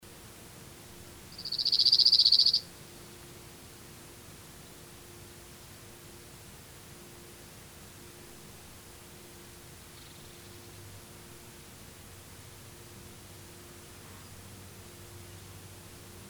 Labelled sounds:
Cirl Bunting (Emberiza cirlus)
- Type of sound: song (natural), call (after playback)
- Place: La Grande Bougreliére, Pays de la Loire, France
- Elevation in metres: 100
- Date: 2010-07-25 10:45
- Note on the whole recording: Same bird as previous recordings